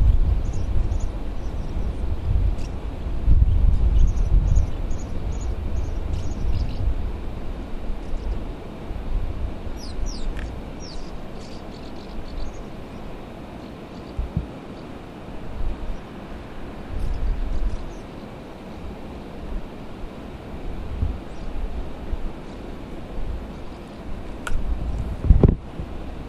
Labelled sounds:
Common House Martin (Delichon urbicum)